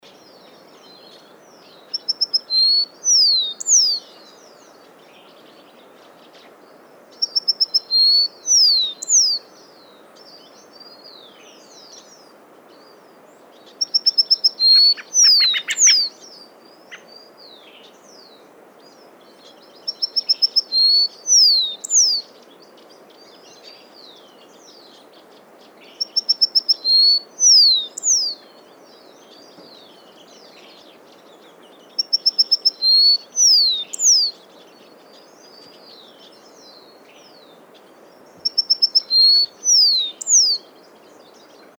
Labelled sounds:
Rufous-collared Sparrow (Zonotrichia capensis)
- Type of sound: song
- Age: adult
- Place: Copey, Dota, Provincia de Cartago, Costa Rica
- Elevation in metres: 2600
- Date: 2021-01-06 09:30